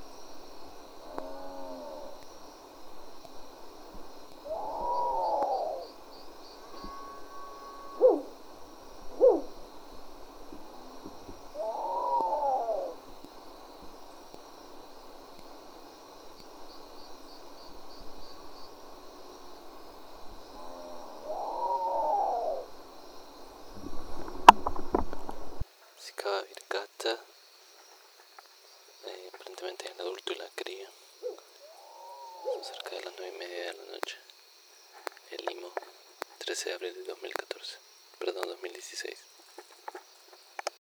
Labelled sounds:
Mottled Owl (Strix virgata)